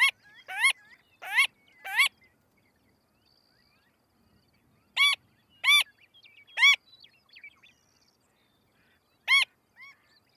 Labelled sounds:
Marbled Godwit (Limosa fedoa)
- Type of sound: call